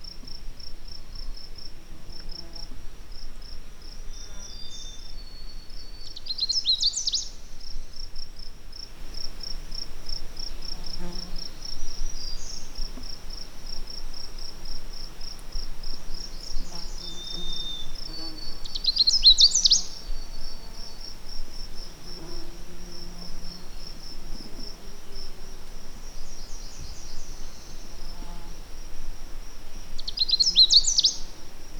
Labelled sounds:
Canada Warbler (Cardellina canadensis)
- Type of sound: song